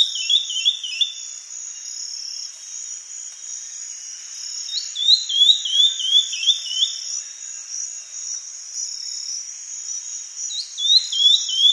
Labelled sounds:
Dusky Leaftosser (Sclerurus obscurior)
- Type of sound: song